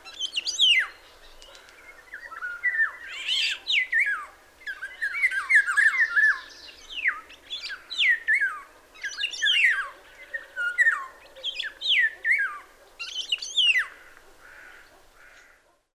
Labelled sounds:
Eurasian Golden Oriole (Oriolus oriolus)